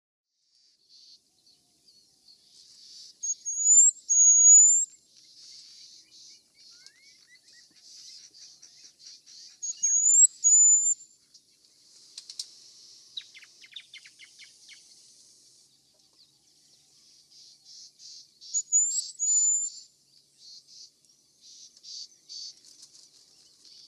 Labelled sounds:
Jerdon's Bush Lark (Mirafra affinis)
- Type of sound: call
- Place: Bundala Ramsar Wetland, Sri Lanka
- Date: 2016-03-27 8:00